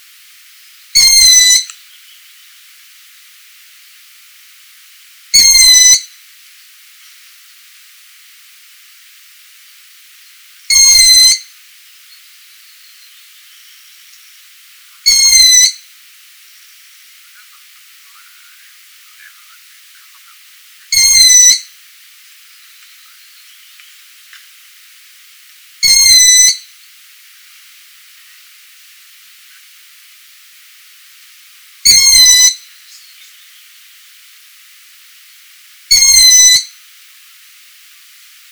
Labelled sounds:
Long-eared Owl (Asio otus)
- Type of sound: begging call